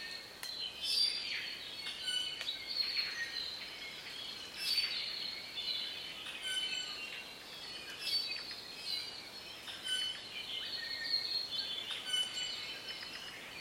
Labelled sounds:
Hawaii Creeper (Loxops mana)